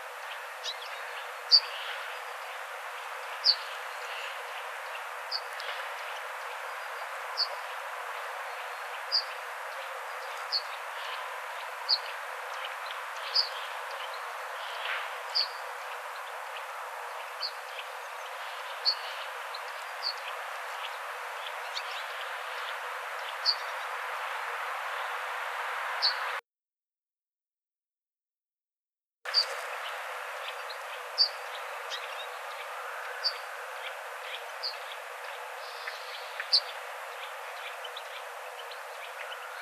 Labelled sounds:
Yellowhammer (Emberiza citrinella)
- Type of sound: call